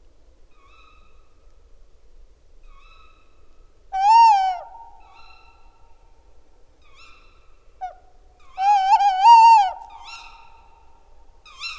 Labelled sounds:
Tawny Owl (Strix aluco)